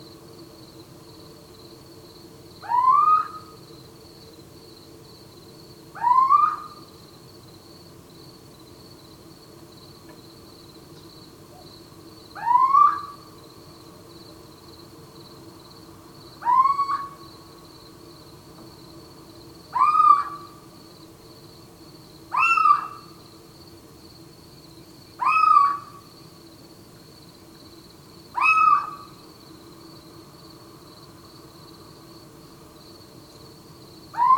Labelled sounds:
Little Owl (Athene noctua)
- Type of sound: song
- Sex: male
- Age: adult
- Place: Coudray, Mayenne, Pays de la Loire, France
- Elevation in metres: 70
- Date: 2021-06-04 23:00